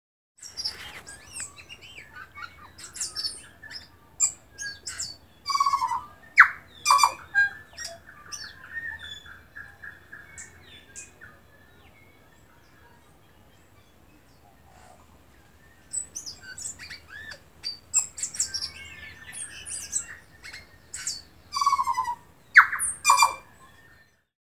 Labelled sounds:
Tui (Prosthemadera novaeseelandiae)
- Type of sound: song
- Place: Whangaparaoa, Auckland, Auckland, New Zealand
- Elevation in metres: 50
- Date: 2015-05-21 10:00